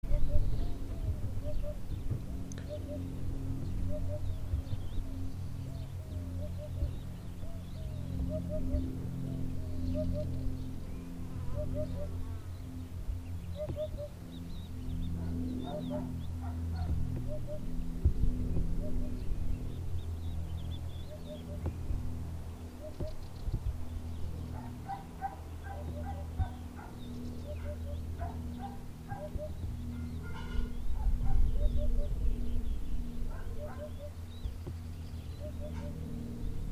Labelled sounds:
Eurasian Hoopoe (Upupa epops)
- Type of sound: song
- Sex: male
- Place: lora del río, sevilla, andalucía, Spain
- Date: 2014-03-25
- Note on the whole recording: Mediterranean mixed forest with Olea Europaea, Quercus Spp and Pinus Pinea with bush of Cistus Spp., Mirtus comunis, jenista Hispanica and another species. Bosque mediterráneo de olivos, pinos y encinas con matorral de jara, mirto y otras especies